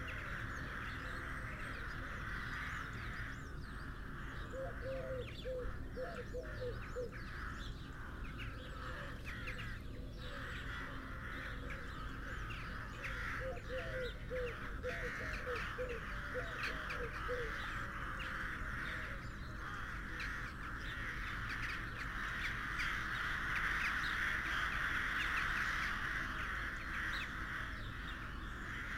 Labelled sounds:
Rook (Corvus frugilegus)